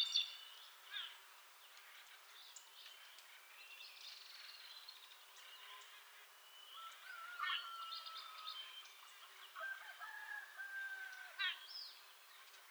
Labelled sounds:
Black-vented Oriole (Icterus wagleri)
- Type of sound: call